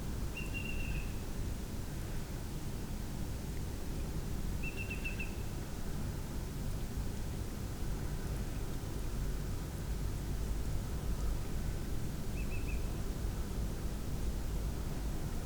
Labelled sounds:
Eurasian Whimbrel (Numenius phaeopus)
- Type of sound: nocturnal flight call